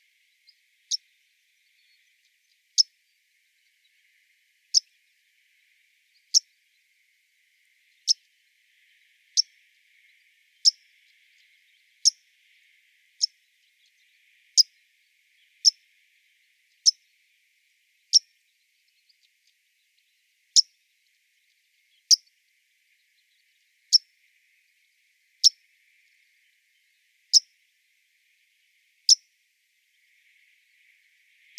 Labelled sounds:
Corn Bunting (Emberiza calandra)
- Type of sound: call
- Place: Cortijo Salinas, Montecorto, Málaga, Andalucía, Spain
- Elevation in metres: 460
- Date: 2016-10-05 07:00
- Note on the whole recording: H5 and Telinga PRO-X stereo. Very high pitched sound above 22khz!